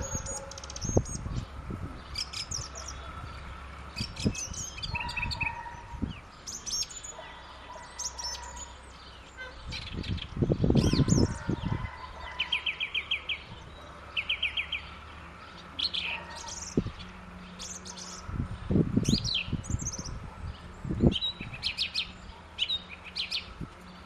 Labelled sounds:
Song Thrush (Turdus philomelos)
- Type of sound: song